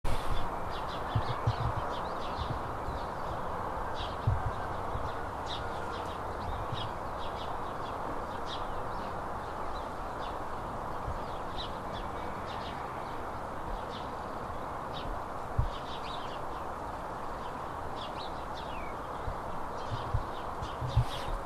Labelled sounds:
House Sparrow (Passer domesticus)
- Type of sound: call
- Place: paseo de san juan de aznalfarache, sevilla, andalucía, Spain
- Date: 2015-02-13